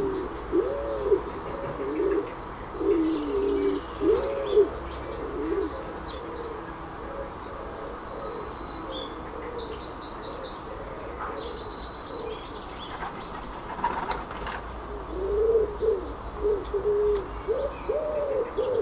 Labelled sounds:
Common Wood Pigeon (Columba palumbus)